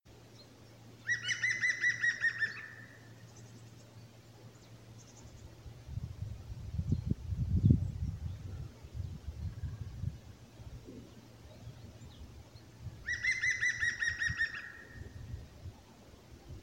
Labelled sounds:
European Green Woodpecker (Picus viridis)
- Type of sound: song
- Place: Kopačevo, Općina Bilje, Osijek-Baranja County, Croatia
- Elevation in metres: 80
- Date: 2022-01-25 11:30